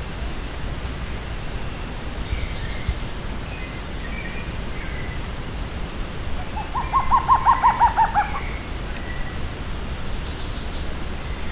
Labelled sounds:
Lattice-tailed Trogon (Trogon clathratus)
- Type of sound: song